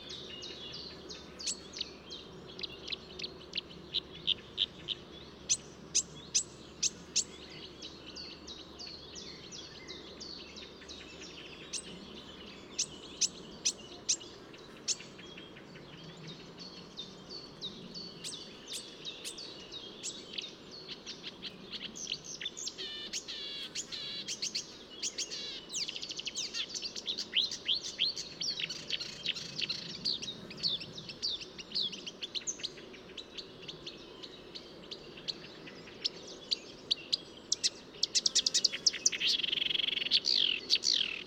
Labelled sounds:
Marsh Warbler (Acrocephalus palustris)
- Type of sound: song